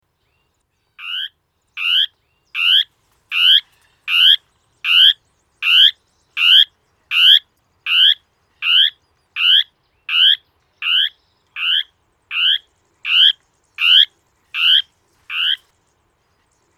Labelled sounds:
Dusky Tapaculo (Scytalopus fuscus)
- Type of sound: song
- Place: Maipo River mouth, V Region, Chile
- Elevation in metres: 0
- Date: 2012-11-03 09:00